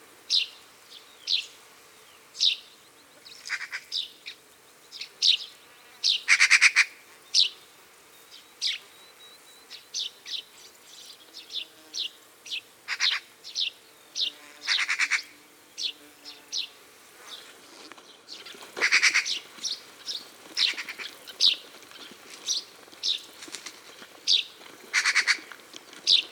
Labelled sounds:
Eurasian Tree Sparrow (Passer montanus)
- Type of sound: song
- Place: Ivolginsky District, Buryatiya Republits, Russian Federation
- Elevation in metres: 500
- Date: 2019-06-24 06:00